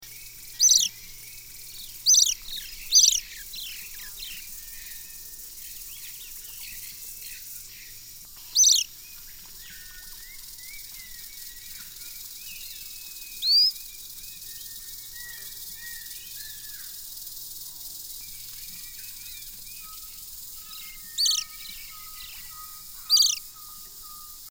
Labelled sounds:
White-browed Purpletuft (Iodopleura isabellae)
- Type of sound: call
- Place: Yasuní Research Station, Parque Nacional Yasuní, Orellana, Ecuador
- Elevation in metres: 250
- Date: 2011-01-13 08:45